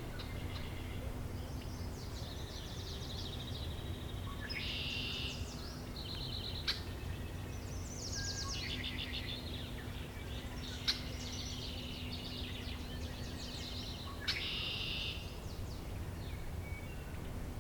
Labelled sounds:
Red-winged Blackbird (Agelaius phoeniceus)